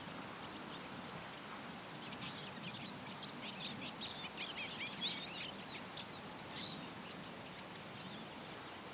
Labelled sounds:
Eurasian Siskin (Spinus spinus)
- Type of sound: flight call
- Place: Essen, Antwerpen, Vlaanderen, Belgium
- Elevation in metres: 30
- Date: 2018-11-03 00:00